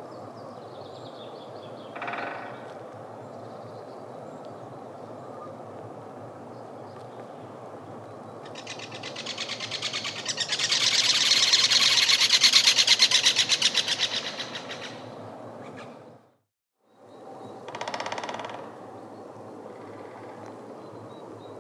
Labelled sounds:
Great Spotted Woodpecker (Dendrocopos major)
- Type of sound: call